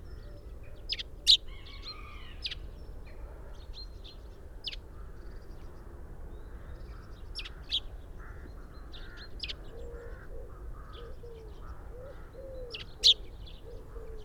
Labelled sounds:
Eurasian Tree Sparrow (Passer montanus)
- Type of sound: call